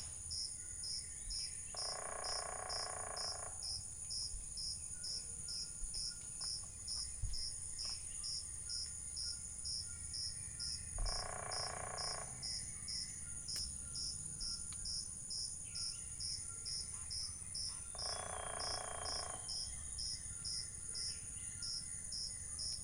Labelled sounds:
Rufous-headed Woodpecker (Celeus spectabilis)
- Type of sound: song